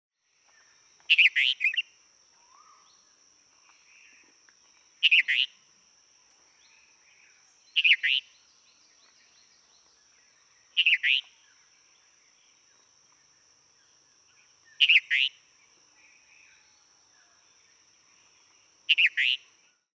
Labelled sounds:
Red-vented Bulbul (Pycnonotus cafer)
- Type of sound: song
- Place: Kitulgala village area, Sri Lanka
- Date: 2016-03-21 6:00